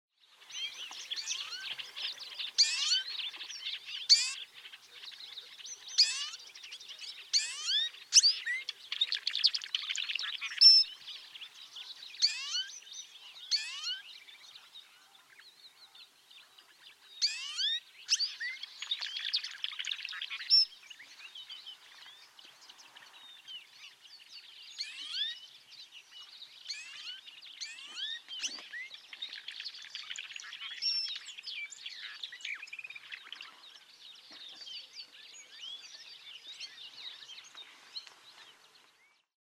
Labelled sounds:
Black-headed Canary (Serinus alario)
- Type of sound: call, song
- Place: Akkerendam NR, Calvinia, Northern Cape, South Africa
- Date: 2017-09-22 08:00